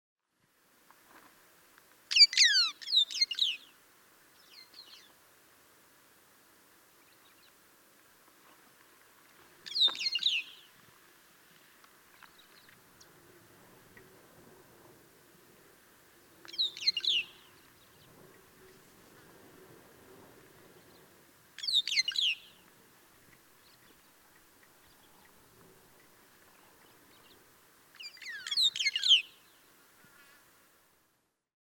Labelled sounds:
White-headed Buffalo Weaver (Dinemellia dinemelli)
- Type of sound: song
- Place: Awash National Park, Ethiopia
- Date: 2015-12-05 12:00